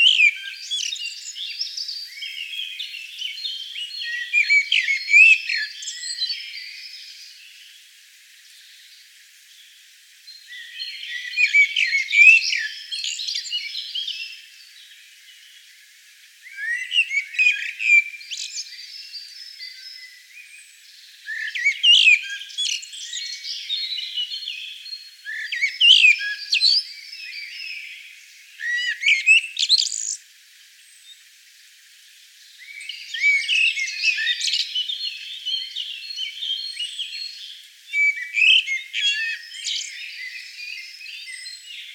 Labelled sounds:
Common Blackbird (Turdus merula)
- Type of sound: song